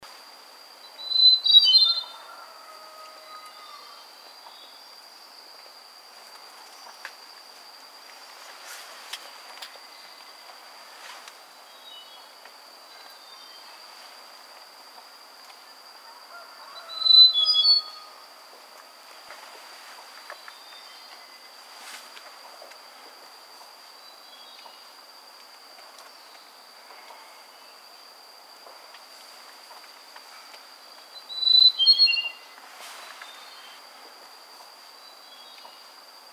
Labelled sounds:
White-tailed Robin (Myiomela leucura)
- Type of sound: song
- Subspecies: montium
- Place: Kwanghua (nr Fireflies), Zhuqi Township, Chiayi County, Taiwan
- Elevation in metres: 1200
- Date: 2014-05-02 18:20